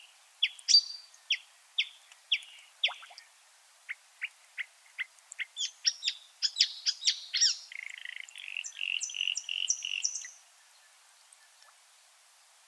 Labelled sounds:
Marsh Warbler (Acrocephalus palustris)
- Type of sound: song